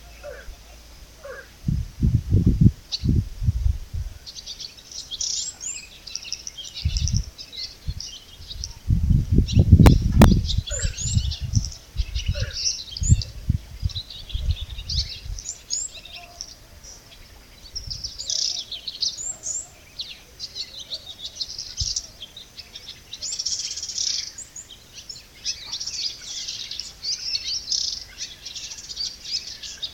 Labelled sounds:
Ethiopian Swallow (Hirundo aethiopica)
- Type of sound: call, flight call, song
- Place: University Campus, Maiduguri, Borno, Nigeria
- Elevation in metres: 340
- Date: 2020-11-03 08:00